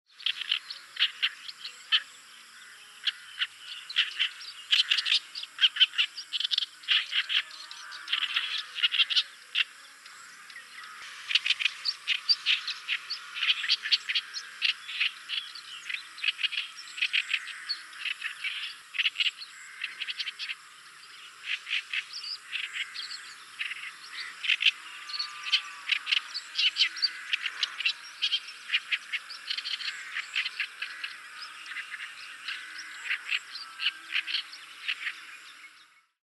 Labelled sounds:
Oriental Reed Warbler (Acrocephalus orientalis)